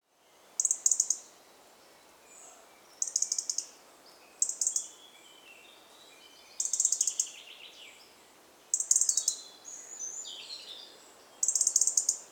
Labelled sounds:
European Robin (Erithacus rubecula)
- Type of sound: call, song
- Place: Mazamet, Tarn, Occitanie, France
- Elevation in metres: 1000
- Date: 2021-06-12 21:30
- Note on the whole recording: High-pass filtered (750Hz, 6dB). dc-r302 + clippy xlr em272